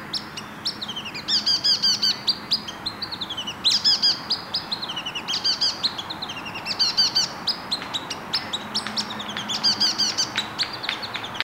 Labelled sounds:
Brown-headed Nuthatch (Sitta pusilla)
- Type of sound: call